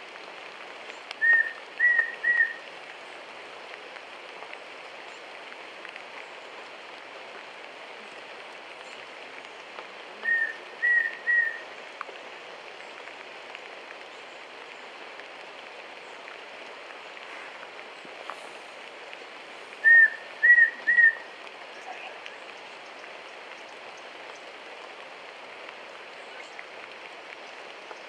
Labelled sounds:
White-bellied Antpitta (Grallaria hypoleuca)
- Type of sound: song